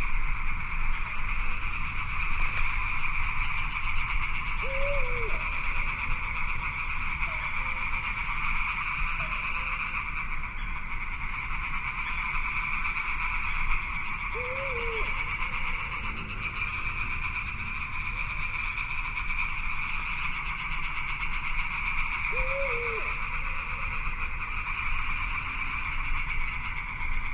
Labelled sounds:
Eurasian Eagle-Owl (Bubo bubo)
- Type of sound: song